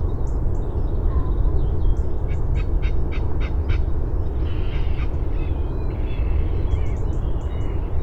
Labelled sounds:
Red-legged Partridge (Alectoris rufa)
- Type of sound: call
- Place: Tacumshin Lake (East End), County Wexford, Ireland
- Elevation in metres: 0
- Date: 2023-01-02 09:00